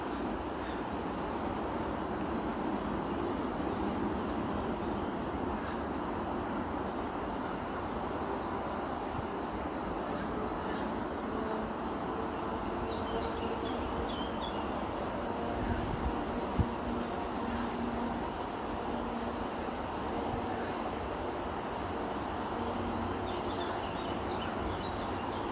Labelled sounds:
Common Grasshopper Warbler (Locustella naevia)
- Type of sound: song
- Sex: male
- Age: adult
- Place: Arrondissement Antwerpen (near Wommelgem), Antwerp, Flanders, Belgium
- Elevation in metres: 0
- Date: 2020-07-05